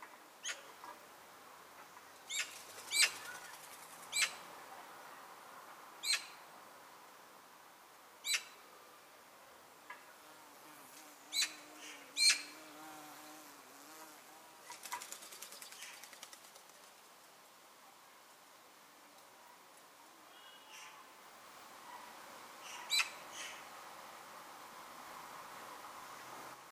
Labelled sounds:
Eurasian Magpie (Pica pica)